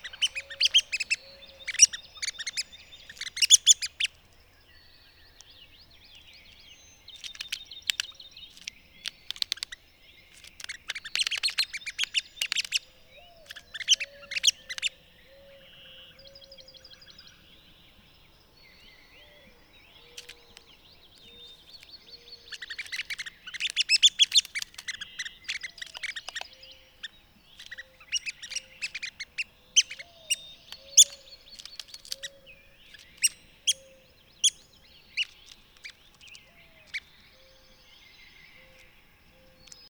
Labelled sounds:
Red-cockaded Woodpecker (Leuconotopicus borealis)
- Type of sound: call